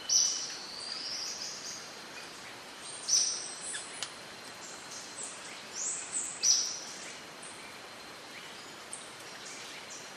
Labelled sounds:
Ornate Flycatcher (Myiotriccus ornatus)
- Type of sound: call